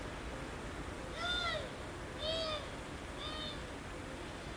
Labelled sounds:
Eurasian Collared Dove (Streptopelia decaocto)
- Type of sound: flight call, song
- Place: Genova, Città Metropolitana di Genova, Liguria, Italy
- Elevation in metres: 10
- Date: 2020-11-11 07:28